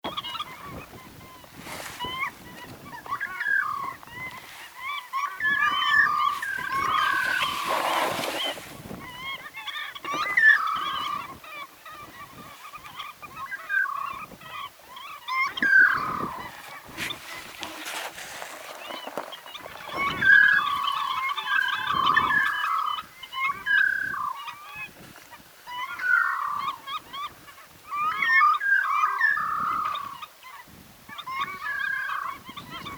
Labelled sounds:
Hooded Grebe (Podiceps gallardoi)
- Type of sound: call, song
- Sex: female, male
- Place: Laguna BAX37, Santa Cruz, Argentina
- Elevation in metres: 1400
- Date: 2018-01-20 22:00
- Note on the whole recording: These are the typical array of sounds attendant to the construction of a nest colony, with most birds swimming around and gathering plant matter to build platforms, some minor skirmishes related to competition for resources and other birds swimming around issuing 'songs' in attempts to initiate mating. Incipient colony was about 50ft away and there were approximately 40 birds present. A full courtship display can be heard in the background, beginning at ~0:45